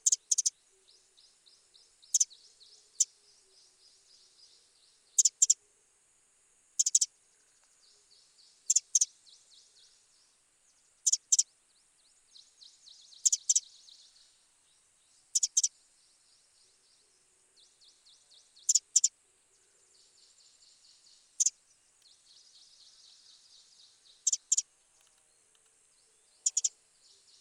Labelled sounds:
Eurasian Wren (Troglodytes troglodytes)
- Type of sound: call